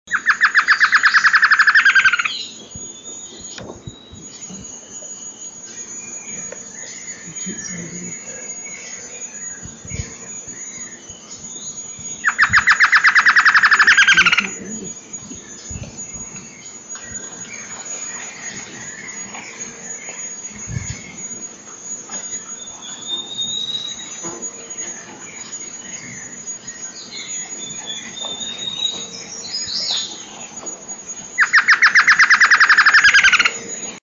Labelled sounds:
Chapman's Antshrike (Thamnophilus zarumae)
- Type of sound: song
- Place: Parque Nacional Cerros de Amotape - Tumbes, Peru
- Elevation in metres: 600
- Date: 2007-01-03 13:00